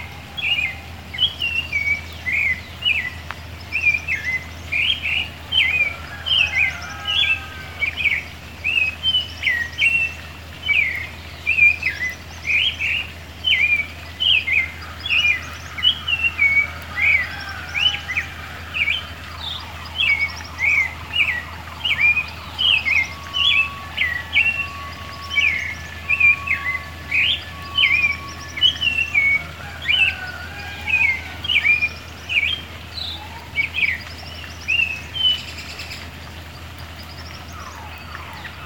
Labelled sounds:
Black-billed Thrush (Turdus ignobilis)
- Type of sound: dawn song